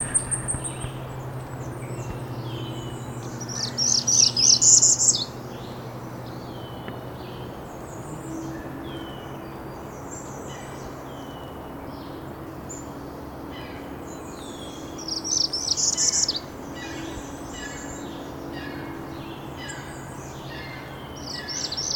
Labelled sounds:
Northern Parula (Setophaga americana)
- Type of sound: song
- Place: Ottawa, Ottawa Division, Ontario, Canada
- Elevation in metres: 60
- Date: 2017-05-22 08:30
- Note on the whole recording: Recorded using Sennheiser ME-66 and Tascam DR-05. Volume increased using 'amplify' effect in Audacity